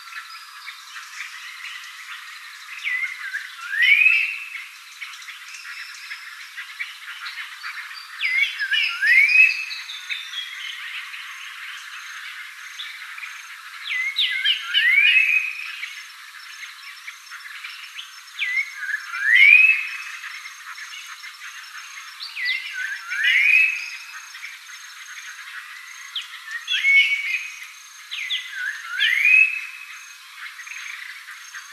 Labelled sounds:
Tanzanian Illadopsis (Illadopsis distans)
- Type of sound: song